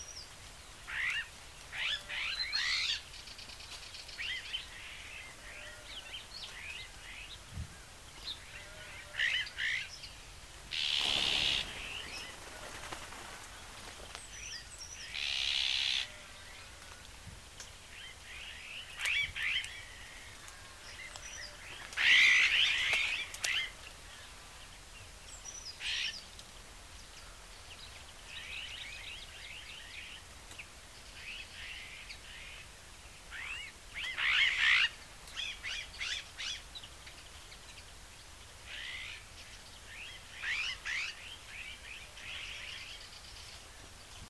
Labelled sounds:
Iberian Magpie (Cyanopica cooki)
- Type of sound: call